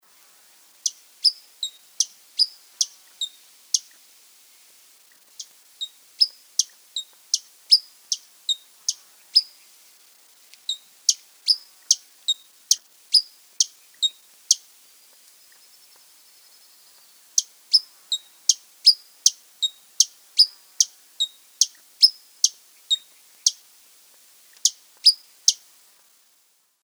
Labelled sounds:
White-vented Violetear (Colibri serrirostris)
- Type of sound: song
- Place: Itatiaia National Park. Agulhas Negras road, Brazil
- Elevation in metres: 2340
- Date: 1997-09-19 11:43
- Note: Perched on bush in high altitude montane scrub